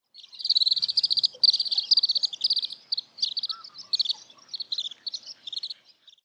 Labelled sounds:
Temminck's Stint (Calidris temminckii)
- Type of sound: call
- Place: Degernäs, Umeå, Västerbottens län, Sweden
- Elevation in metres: 10
- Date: 2023-08-24 09:00